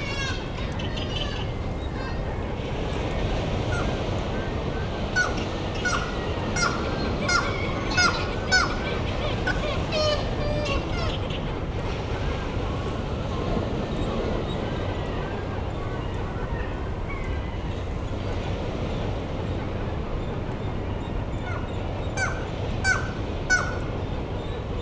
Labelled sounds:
Black-legged Kittiwake (Rissa tridactyla)